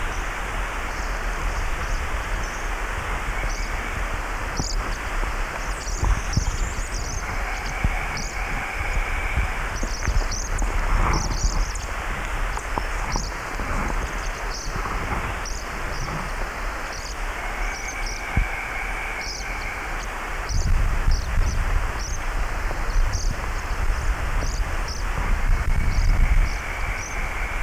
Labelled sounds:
Tepui Parrotlet (Nannopsittaca panychlora)
- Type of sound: call
- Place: La Escalera, Sierra de Lema, Bolívar, Venezuela
- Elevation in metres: 1300
- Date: 1994-07-10
- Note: Small flock perched in tree. Weird frog in background